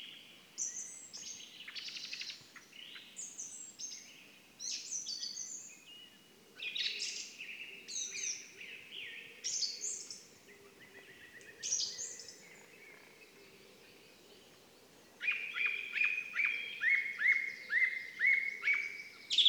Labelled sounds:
Song Thrush (Turdus philomelos)
- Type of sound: song